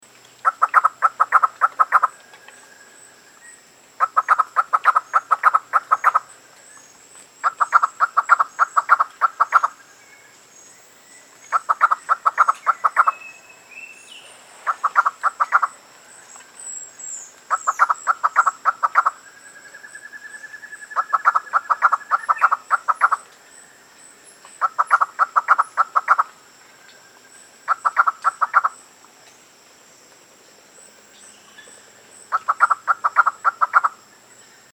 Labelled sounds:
Song Wren (Cyphorhinus phaeocephalus)
- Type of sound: call?
- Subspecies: lawrencii
- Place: Pipeline Road, Soberania NP, Panama
- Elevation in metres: 50
- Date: 2016-12-23